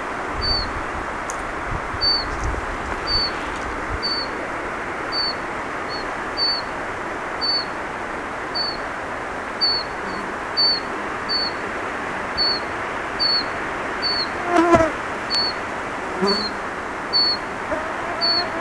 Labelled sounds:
Common Chiffchaff (Phylloscopus collybita)
- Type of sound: call